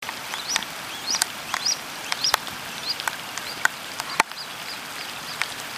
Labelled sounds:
Brazilian Teal (Amazonetta brasiliensis)
- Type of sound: call
- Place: Araranguá, Araranguá, Santa Catarina, Brazil
- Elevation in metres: 10
- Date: 2011-07-20 10:30